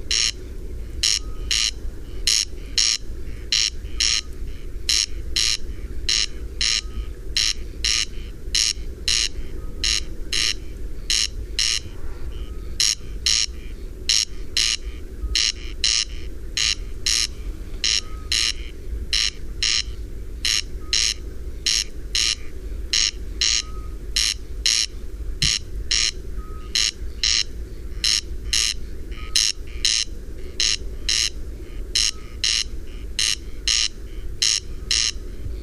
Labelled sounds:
Corn Crake (Crex crex)
- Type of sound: song